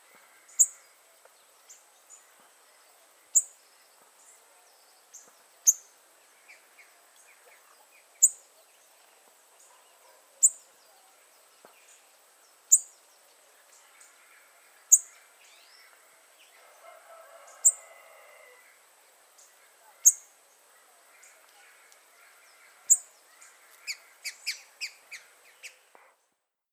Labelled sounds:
Streaked Saltator (Saltator striatipectus)
- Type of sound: call, flight call
- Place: Mana Dulce, Cundinamarca, Colombia
- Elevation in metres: 380
- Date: 2018-07-22 18:00
- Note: flight calls at the end